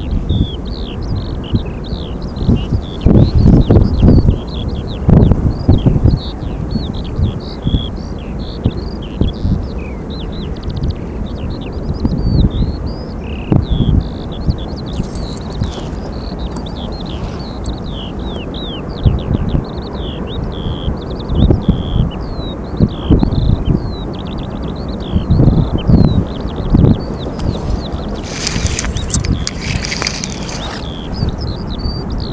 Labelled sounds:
Eurasian Skylark (Alauda arvensis)
- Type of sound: song